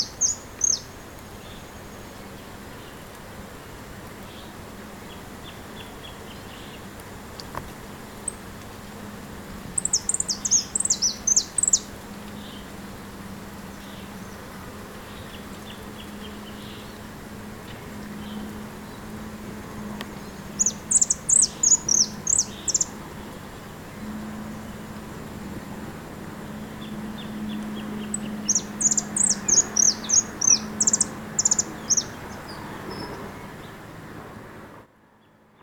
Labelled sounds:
Saffron Finch (Sicalis flaveola)
- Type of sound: song